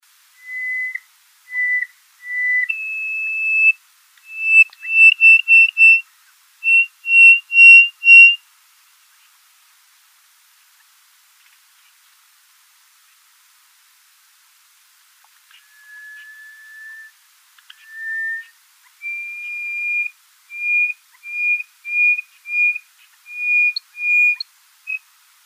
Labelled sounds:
Greater Hoopoe-Lark (Alaemon alaudipes)
- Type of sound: song
- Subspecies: alaudipes
- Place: Tagdilt Track, Morocco
- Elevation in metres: 1500
- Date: 2011-04-15